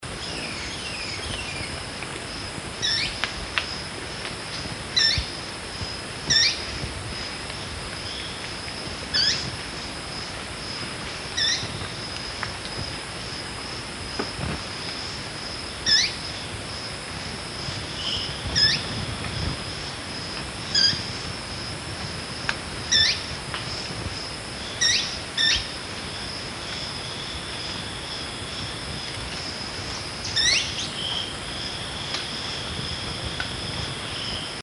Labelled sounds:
Jet Manakin (Chloropipo unicolor)
- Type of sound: call
- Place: Morona-Santiago: w-slope Cord. de Cutucú, Ecuador
- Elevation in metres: 1425
- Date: 2002-08-18 10:20